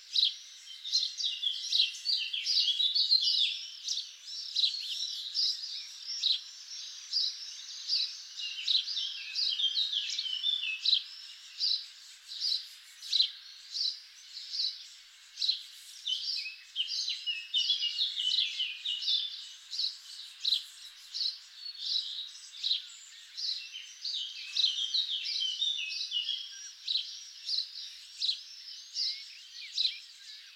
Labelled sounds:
Eurasian Blackcap (Sylvia atricapilla)
- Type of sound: song